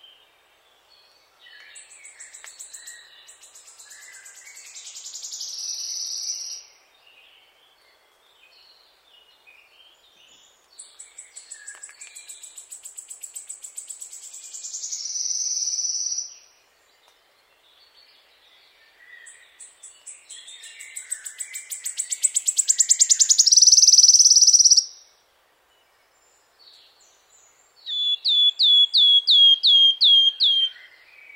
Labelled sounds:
Wood Warbler (Phylloscopus sibilatrix)
- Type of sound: song